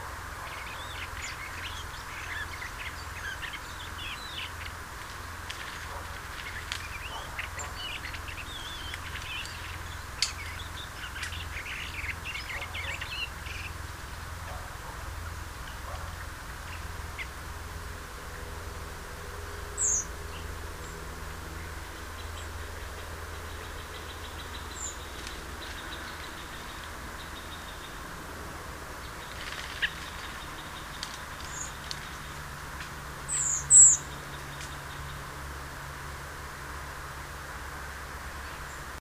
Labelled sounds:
Redwing (Turdus iliacus)
- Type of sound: subsong